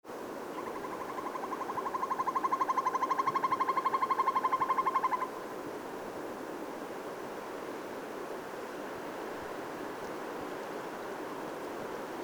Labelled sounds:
Northern Hawk-Owl (Surnia ulula)
- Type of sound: song
- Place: Hållsdammen, Almnäs, Hjo, Västra Götaland, Sweden
- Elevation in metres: 180
- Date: 2013-02-27 19:35
- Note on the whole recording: Singing a windy evening